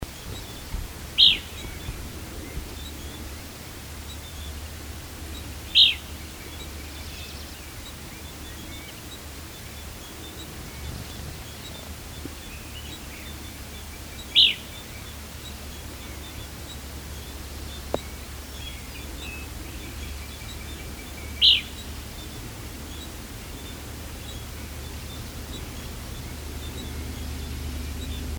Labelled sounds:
Chilean Elaenia (Elaenia chilensis)
- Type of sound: call
- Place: Chuquisaca: Virquipampa Campamento, 14.2 km SE Padilla, 2770 m, Bolivia
- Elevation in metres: 2630
- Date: 2023-01-17 06:56